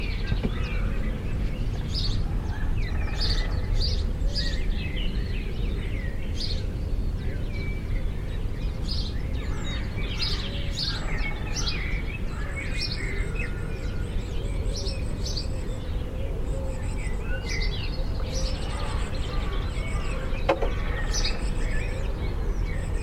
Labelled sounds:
House Sparrow (Passer domesticus)
- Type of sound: call
- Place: Fléron, Liège, Wallonie, Belgium
- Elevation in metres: 200
- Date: 2022-03-20 08:00